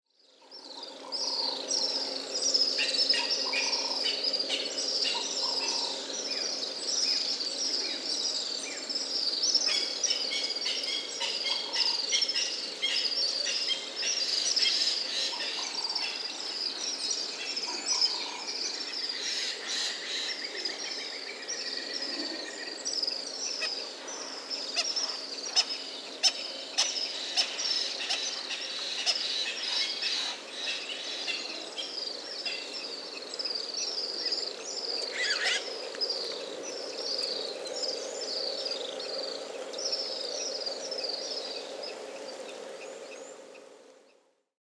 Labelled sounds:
Little Swift (Apus affinis)
- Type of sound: call
- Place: Northern Tuli Game Reserve, Botswana
- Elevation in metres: 550
- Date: 2023-09-07 08:30